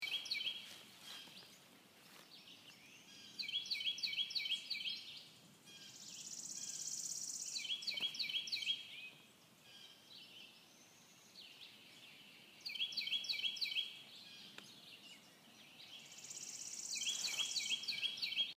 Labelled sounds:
Worm-eating Warbler (Helmitheros vermivorum)
- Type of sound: song
- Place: Holly Springs, Marshall County, Mississippi, United States
- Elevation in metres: 140
- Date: 2015-04-14 08:00
- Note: Bird heard singing on Lake Loop Trail at Wall Doxey State Park. Near ravines